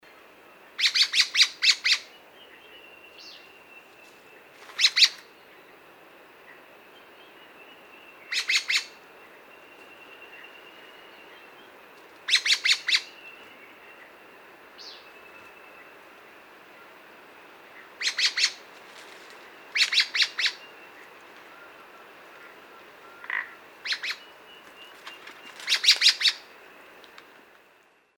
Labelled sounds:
Great Thrush (Turdus fuscater)
- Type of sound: call
- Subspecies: cacozelus
- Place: San Lorenzo Ridge, Santa Marta Mts, Magdalena, Colombia
- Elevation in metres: 2590
- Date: 2012-04-15 07:08